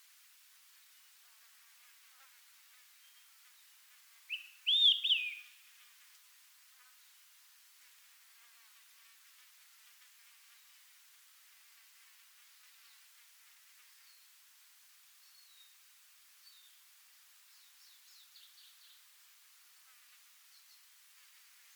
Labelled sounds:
Olive-sided Flycatcher (Contopus cooperi)
- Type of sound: song